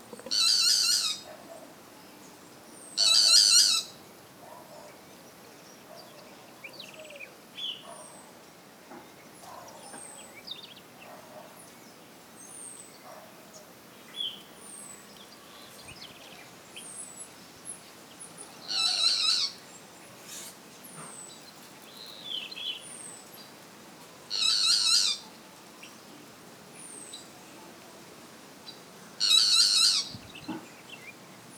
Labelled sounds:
Boat-billed Flycatcher (Megarynchus pitangua)
- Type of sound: song
- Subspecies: pitangua
- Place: Waqanki Lodge, Peru
- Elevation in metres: 1000
- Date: 2022-11-12 11:00